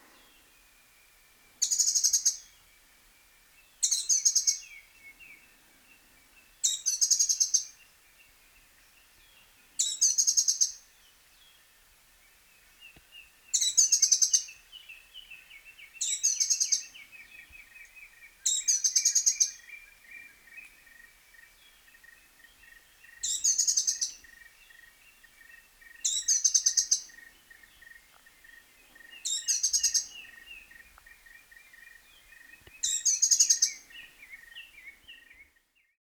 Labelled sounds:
African Dusky Flycatcher (Muscicapa adusta)
- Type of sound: call